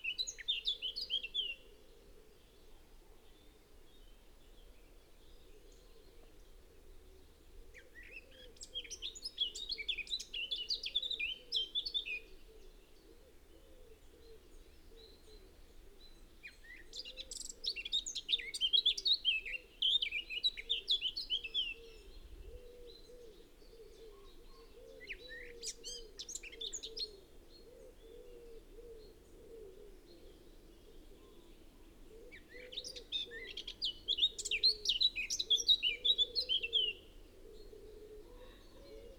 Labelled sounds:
Eurasian Blackcap (Sylvia atricapilla)
- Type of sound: song